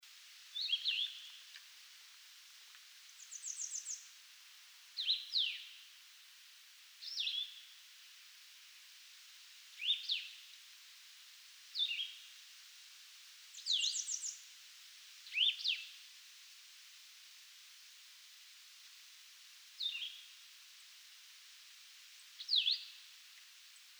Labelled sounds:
Blue-headed Vireo (Vireo solitarius)
- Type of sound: song
- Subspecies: solitarius
- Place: Beaver Lake Recreation Site, Liard Highway Km 10, British Columbia, Canada
- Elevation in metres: 550
- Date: 2014-06-14 18:09
- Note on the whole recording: singing from the canopy of tall boreal forest